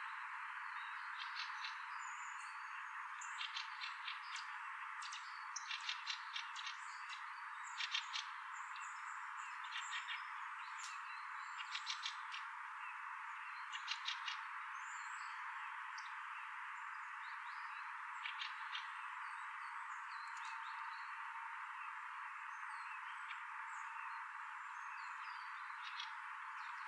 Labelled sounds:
Fieldfare (Turdus pilaris)
- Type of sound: call